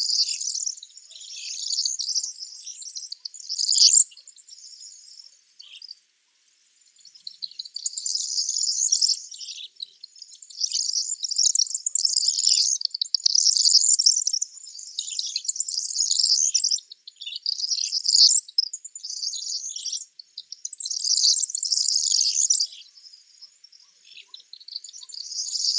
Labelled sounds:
Corn Bunting (Emberiza calandra)